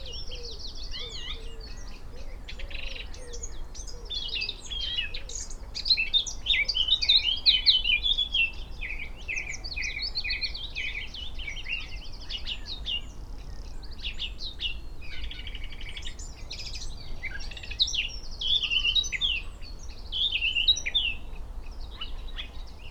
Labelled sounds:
Eurasian Blackcap (Sylvia atricapilla)
- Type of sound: song